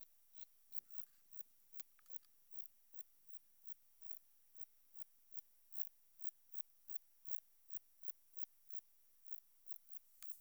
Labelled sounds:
Metrioptera saussuriana
- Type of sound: calling song
- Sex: male
- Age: adult
- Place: Fontaine de la Duchesse, Sentier des Névés, Metzeral, Colmar-Ribeauvillé, Haut-Rhin, Grand Est, France
- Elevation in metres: 1278
- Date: 2022-07-26